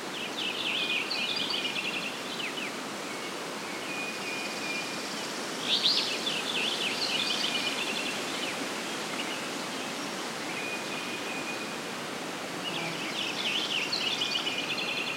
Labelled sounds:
Alder Flycatcher (Empidonax alnorum)
- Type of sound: song